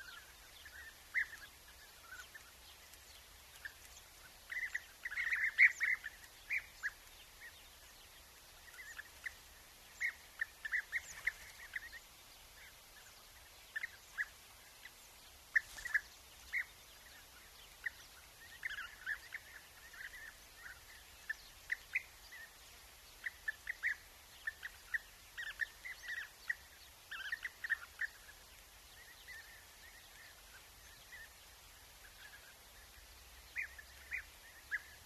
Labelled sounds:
European Bee-eater (Merops apiaster)